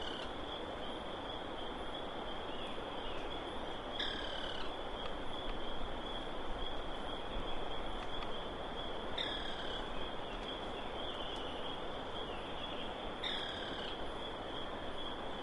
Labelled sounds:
Collared Trogon (Trogon collaris)
- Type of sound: call